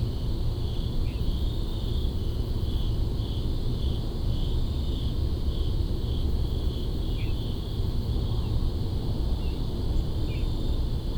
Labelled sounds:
Rose-breasted Grosbeak (Pheucticus ludovicianus)
- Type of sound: nocturnal flight call
- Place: Elkins Park, PA, United States
- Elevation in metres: 60
- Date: 2023-09-22 01:55